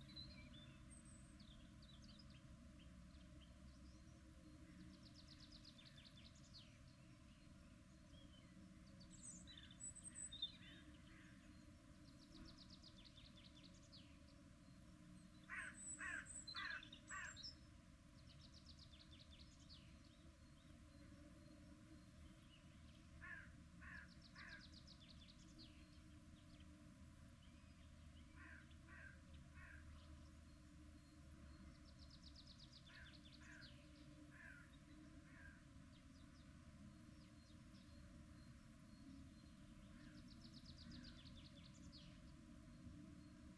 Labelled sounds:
Song Thrush (Turdus philomelos)
- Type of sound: song